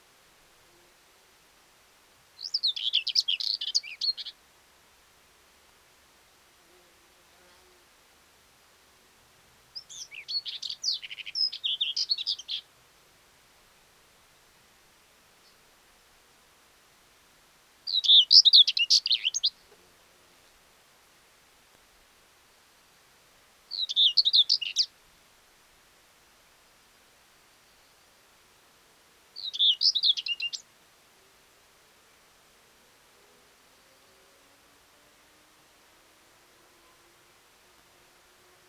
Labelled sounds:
Common Whitethroat (Curruca communis)
- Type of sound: song